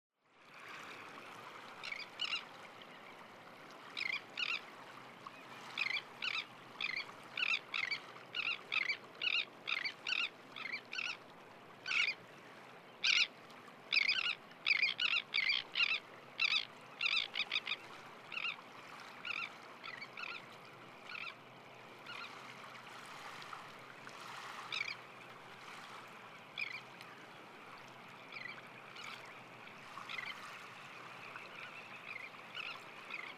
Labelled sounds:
Elegant Tern (Thalasseus elegans)
- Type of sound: call, flight call
- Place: J Street Marina, Chula Vista, San Diego Co, California, United States
- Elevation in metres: 0
- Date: 2019-07-12 06:47
- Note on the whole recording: most calling came from a pair in a long display flight, they continued to call after they landed with a nearby flock (about 30 seconds before the end of recording)